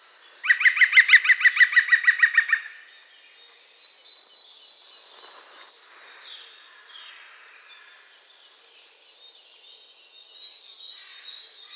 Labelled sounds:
European Green Woodpecker (Picus viridis)
- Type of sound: song
- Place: Ville-d'Avray, Hauts-de-Seine, Île-de-France, France
- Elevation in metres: 120
- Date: 2020-04-04 07:00